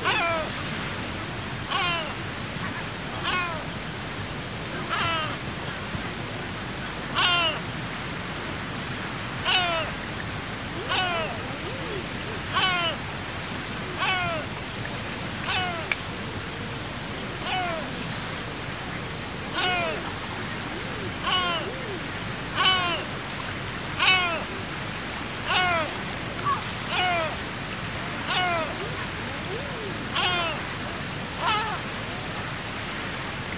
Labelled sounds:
Great Black-backed Gull (Larus marinus)
- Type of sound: call